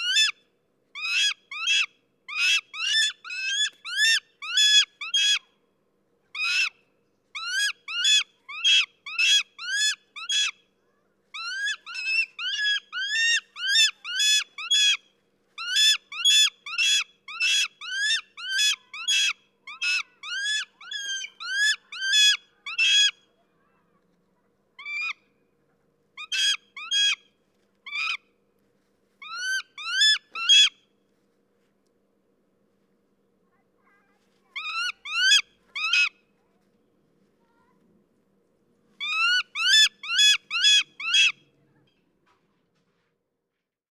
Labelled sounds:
Northern Goshawk (Accipiter gentilis)
- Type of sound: alarm call
- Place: Tibro kommun, Västra Götalands län, Sweden
- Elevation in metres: 120
- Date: 2018-08-11 14:33